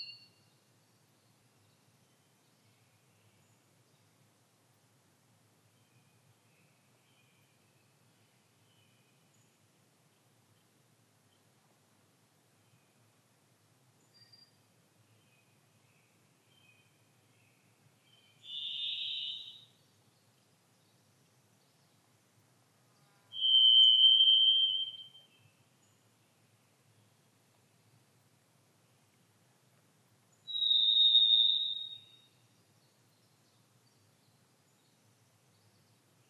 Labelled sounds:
Varied Thrush (Ixoreus naevius)
- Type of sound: song